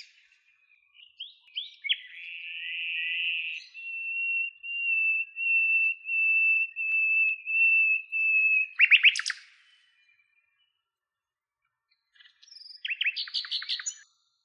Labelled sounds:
Common Nightingale (Luscinia megarhynchos)
- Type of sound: song